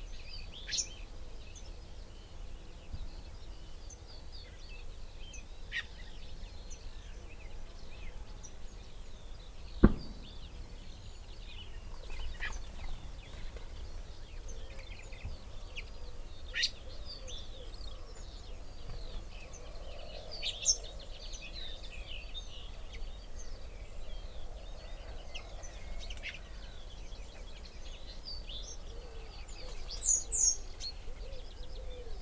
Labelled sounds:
Common Blackbird (Turdus merula)